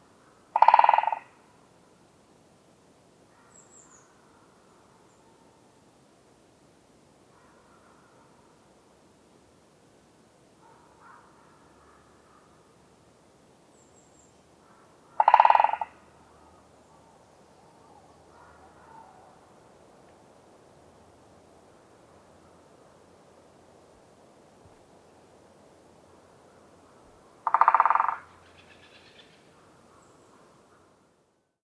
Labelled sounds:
Great Spotted Woodpecker (Dendrocopos major)
- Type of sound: drumming